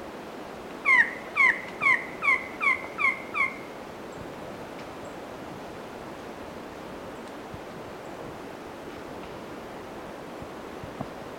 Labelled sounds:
Uniform Antshrike (Thamnophilus unicolor)
- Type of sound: song